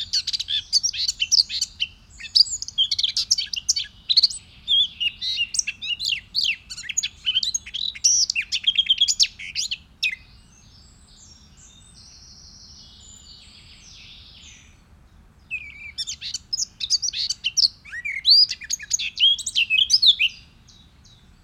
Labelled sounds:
Eurasian Blackcap (Sylvia atricapilla)
- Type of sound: song